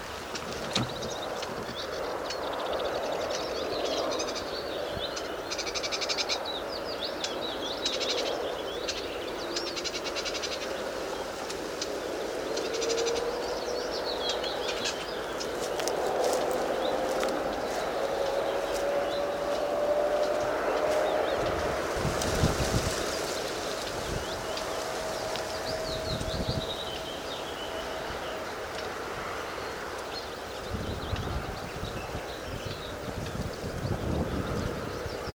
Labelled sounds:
Lesser Whitethroat (Curruca curruca)
- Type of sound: call